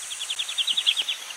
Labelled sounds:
White-shouldered Triller (Lalage sueurii)
- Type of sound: song
- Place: Palu Valley, Palu, Central Sulawesi, Indonesia
- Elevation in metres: 140
- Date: 2013-09-30 10:30